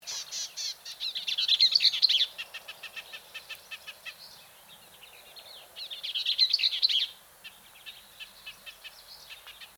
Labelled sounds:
Bell's Vireo (Vireo bellii)
- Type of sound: alarm call, call, song
- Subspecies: arizonae
- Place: Cibola National Wildlife Refuge (near Cibola), La Paz County, Arizona, United States
- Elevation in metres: 70
- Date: 2020-04-22 07:30